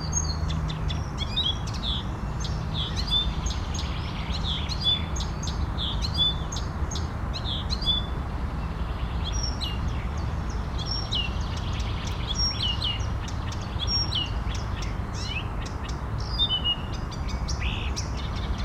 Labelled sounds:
Blyth's Reed Warbler (Acrocephalus dumetorum)
- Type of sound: song